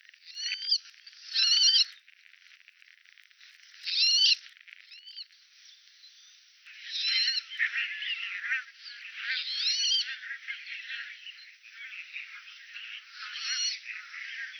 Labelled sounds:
Water Rail (Rallus aquaticus)
- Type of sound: call
- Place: Maarssen, Maarssen, Utrecht, Netherlands
- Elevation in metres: 0
- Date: 2015-03-23 13:55